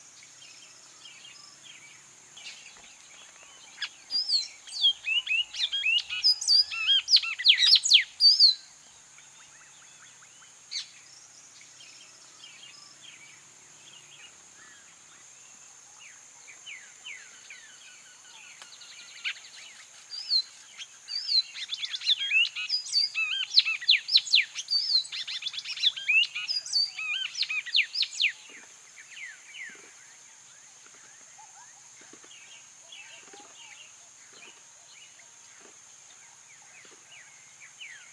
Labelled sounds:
Large-billed Seed Finch (Sporophila crassirostris)
- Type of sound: song
- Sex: male
- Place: Beni Department, Bolivia
- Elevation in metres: 160
- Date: 2022-02-01 15:59